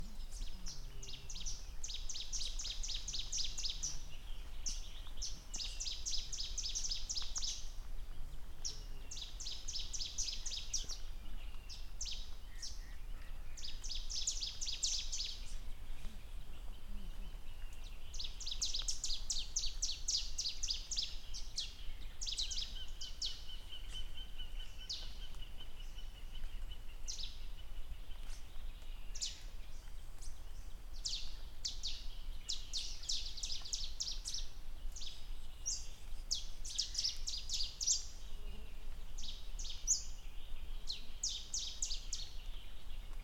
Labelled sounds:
Rufescent Prinia (Prinia rufescens)
- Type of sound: song
- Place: Doi Ang Khang, North Western Thailand, Thailand
- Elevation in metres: 1400
- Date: 2023-11-08 07:30